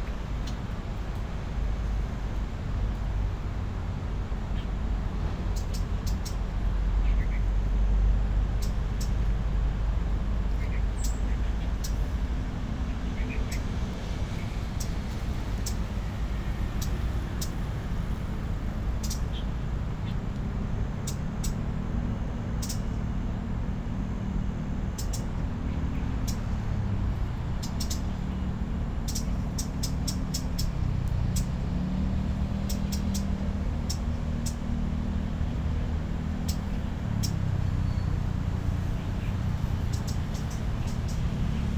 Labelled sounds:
Pale Thrush (Turdus pallidus)
- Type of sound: call
- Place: Wanhua District (near Taipei), Taipei City, Taiwan
- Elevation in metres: 0
- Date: 2022-01-17 10:39